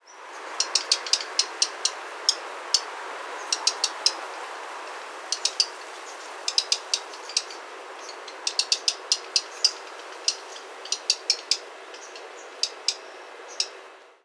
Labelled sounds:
Black Redstart (Phoenicurus ochruros)
- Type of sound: alarm call, call
- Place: Tychy Hetmańska (near Tychy), Tychy, śląskie, Poland
- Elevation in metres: 260
- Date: 2021-07-03 11:15
- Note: Urban area, ME 66, Tascam DR-100 MK III. High pass filter 350 Hz 48 dB